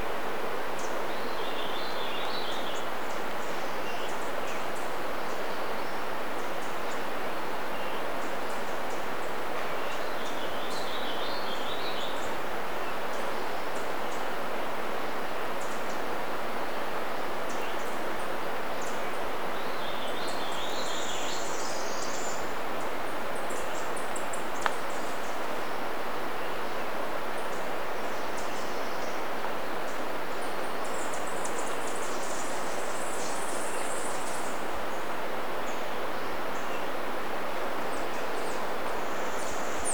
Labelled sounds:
Ashy-throated Bush Tanager (Chlorospingus canigularis)